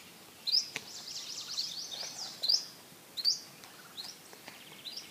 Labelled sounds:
Cordilleran Flycatcher (Empidonax occidentalis)
- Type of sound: call
- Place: Waitsburg, Columbia County, Washington, United States
- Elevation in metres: 1100
- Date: 2016-06-10 08:00